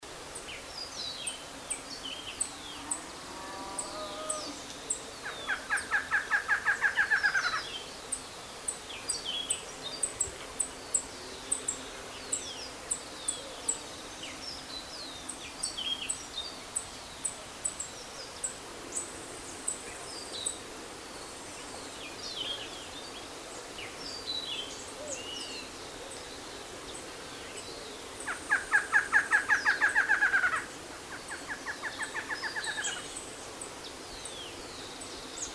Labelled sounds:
Bar-crested Antshrike (Thamnophilus multistriatus)
- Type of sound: song
- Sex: female, male
- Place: Yacuanquer, Narino, Colombia
- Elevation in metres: 1817
- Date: 2013-03-02 08:30
- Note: La nota tuvo una modificación leve, los intervalos se dejaron intactos. Se observo en bosque seco, a 12 metros del suelo la pareja de la especie. Se registro en un día muy soleado a la hembra y el macho